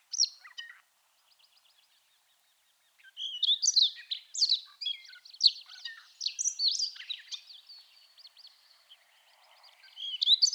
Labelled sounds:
Siberian Rubythroat (Calliope calliope)
- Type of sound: song